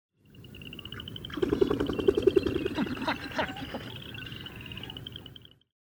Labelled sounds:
Northern Shoveler (Spatula clypeata)
- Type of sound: flight call
- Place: Benton Lake NWR, Great Falls, Montana, United States
- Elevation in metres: 1100
- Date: 2011-05-31 09:05